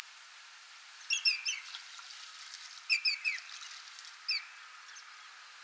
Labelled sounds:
Common Greenshank (Tringa nebularia)
- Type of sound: call
- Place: Nordfriesland (near Reußenköge), Schleswig-Holstein, Germany
- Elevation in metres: 0
- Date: 2018-09-17 07:30